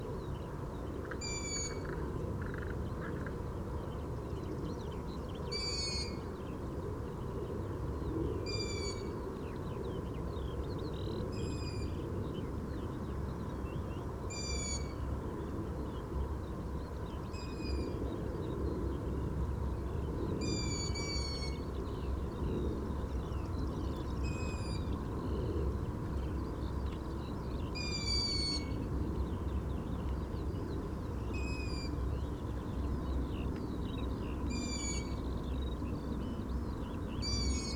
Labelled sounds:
Long-eared Owl (Asio otus)
- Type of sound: begging call
- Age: juvenile
- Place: Corbreuse, Essonne, Île-de-France, France
- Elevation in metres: 150
- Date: 2016-06-18 22:00
- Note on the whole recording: 3 juveniles